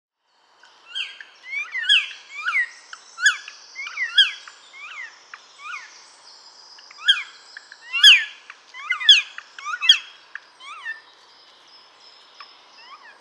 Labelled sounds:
Black Woodpecker (Dryocopus martius)
- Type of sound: call
- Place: Bruinbos, Munte, Oost--Vlaanderen, Belgium
- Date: 2011-04-02